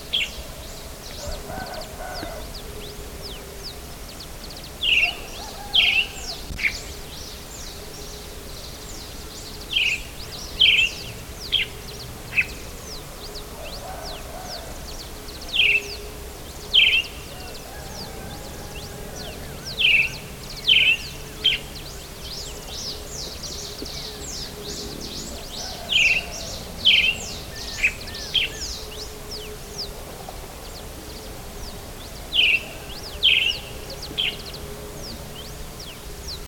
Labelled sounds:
Creamy-bellied Thrush (Turdus amaurochalinus)
- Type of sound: song